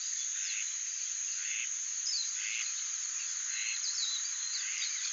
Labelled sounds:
Hawaiian Duck (Anas wyvilliana)
- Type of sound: call
- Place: Hanalei NWR, Kauai County, Hawaii, United States
- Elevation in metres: 10
- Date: 2019-10-09 12:41